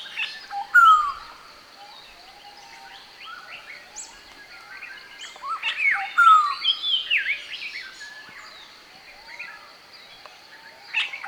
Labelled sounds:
Black-hooded Oriole (Oriolus xanthornus)
- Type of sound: song